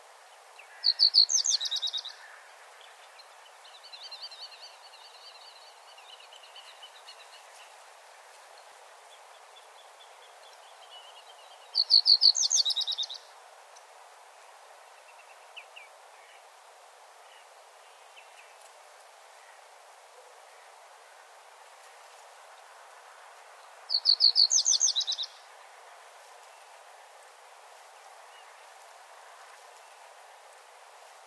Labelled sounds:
Common Reed Bunting (Emberiza schoeniclus)
- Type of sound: song